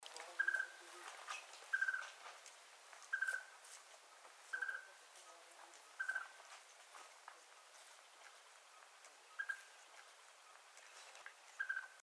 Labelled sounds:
Red-fronted Tinkerbird (Pogoniulus pusillus)
- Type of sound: song
- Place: Bale, Oromia, Ethiopia
- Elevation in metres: 1200
- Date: 2015-01-14 09:30
- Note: Calling from acacia tree